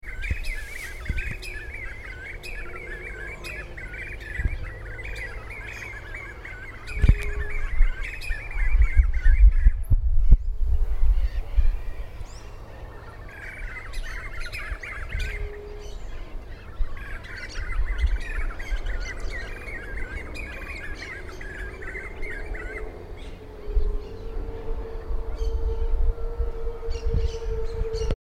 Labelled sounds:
Black-fronted Nunbird (Monasa nigrifrons)
- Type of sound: call
- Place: Iporá, State of Goiás, Brazil
- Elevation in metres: 600
- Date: 2015-06-09 08:11